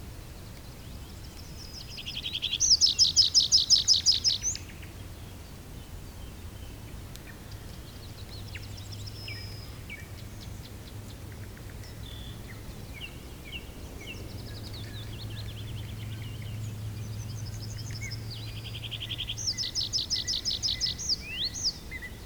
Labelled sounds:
Tree Pipit (Anthus trivialis)
- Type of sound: song